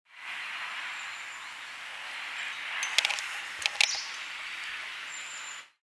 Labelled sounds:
Two-barred Warbler (Phylloscopus plumbeitarsus)
- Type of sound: call
- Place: Swifterbant, Dronten, Flevoland, Netherlands
- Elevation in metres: 0
- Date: 2013-12-01 08:30